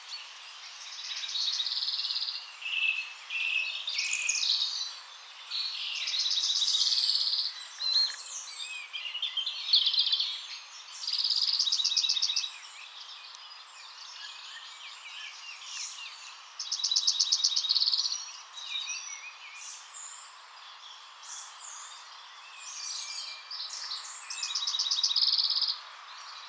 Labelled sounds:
European Greenfinch (Chloris chloris)
- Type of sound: song
- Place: Plélan-le-Grand, Ille-et-Vilaine, Bretagne, France
- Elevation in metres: 120
- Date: 2021-02-21 12:12